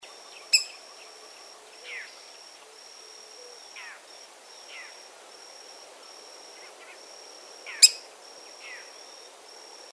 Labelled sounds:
Golden Grosbeak (Pheucticus chrysogaster)
- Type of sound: call
- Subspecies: chrysogaster
- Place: Parque Nacional Machalilla, Manabí, Ecuador
- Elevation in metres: 5
- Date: 2001-07-29 07:15